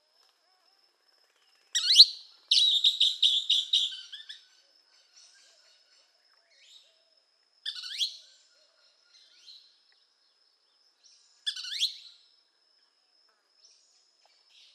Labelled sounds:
Thick-billed Kingbird (Tyrannus crassirostris)
- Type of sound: call